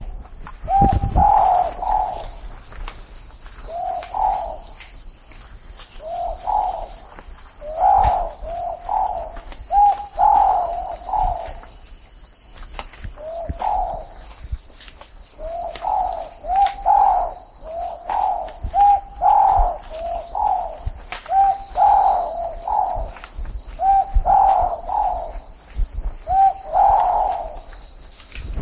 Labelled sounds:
Ochre-bellied Boobook (Ninox ochracea)
- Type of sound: Song
- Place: Palolo, Sulawesi Tengah, Indonesia
- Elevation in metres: 750
- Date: 2012-06-26